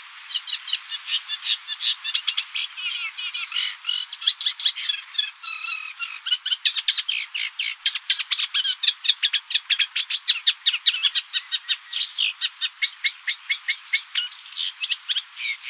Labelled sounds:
Eurasian Reed Warbler (Acrocephalus scirpaceus)
- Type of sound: song